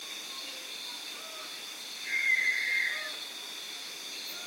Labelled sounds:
Western Barn Owl (Tyto alba)
- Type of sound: call
- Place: Mullers Mountain Lodge, Lushoto, Tanga Region, Tanzania
- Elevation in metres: 1600
- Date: 2018-12-17 04:00